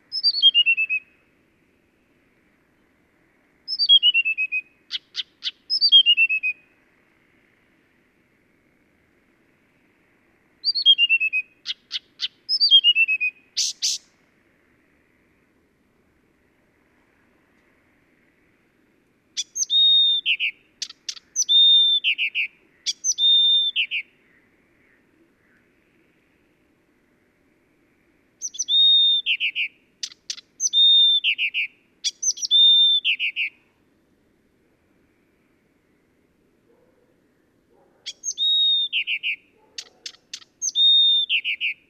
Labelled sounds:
Blyth's Reed Warbler (Acrocephalus dumetorum)
- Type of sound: song